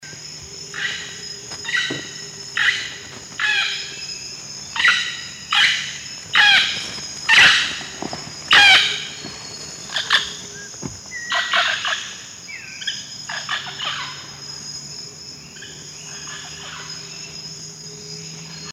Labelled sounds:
Southern Mealy Amazon (Amazona farinosa)
- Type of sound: flight call
- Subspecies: inornata
- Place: Esmeraldas: Humedal de Yalare, Ecuador
- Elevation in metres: 20
- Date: 2000-01-06 6:00